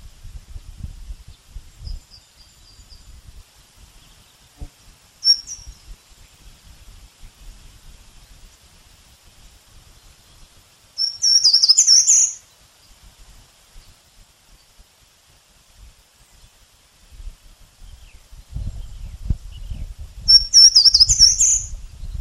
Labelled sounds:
Short-toed Treecreeper (Certhia brachydactyla)
- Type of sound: song